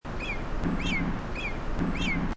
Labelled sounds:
Siberian Crane (Leucogeranus leucogeranus)
- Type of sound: call
- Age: juvenile
- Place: Brykin Bor, Spasskiy rayon, Ryazanskaya oblast', Russian Federation
- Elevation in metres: 150
- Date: 2014-06-15 09:00